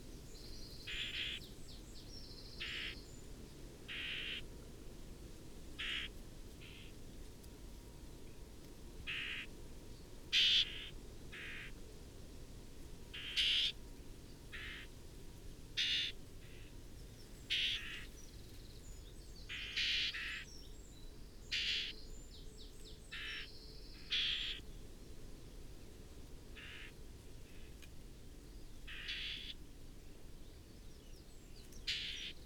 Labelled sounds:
Common Whitethroat (Curruca communis)
- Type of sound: call